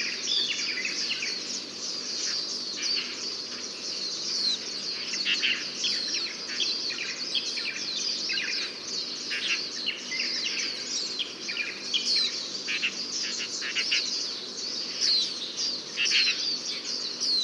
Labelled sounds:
Light-vented Bulbul (Pycnonotus sinensis)